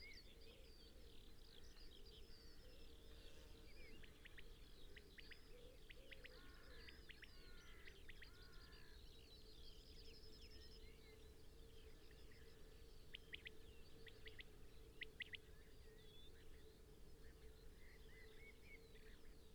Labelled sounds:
Eurasian Skylark (Alauda arvensis)
- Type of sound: song